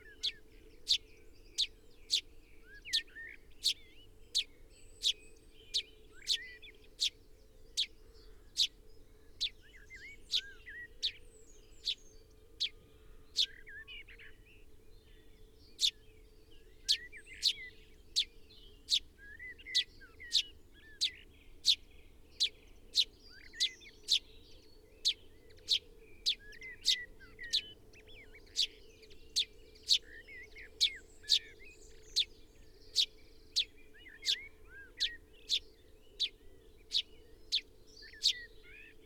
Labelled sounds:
Eurasian Tree Sparrow (Passer montanus)
- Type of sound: call